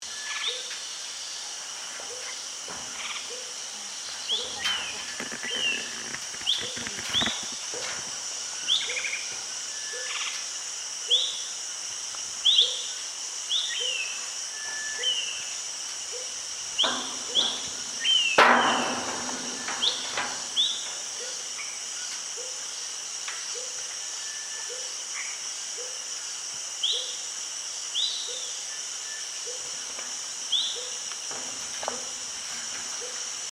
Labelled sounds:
Epaulet Oriole (Icterus cayanensis)
- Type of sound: call
- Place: Cristalino Jungle Lodge, Torre 1, Alta Floresta, State of Mato Grosso, Brazil
- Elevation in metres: 260
- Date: 2018-11-05 18:00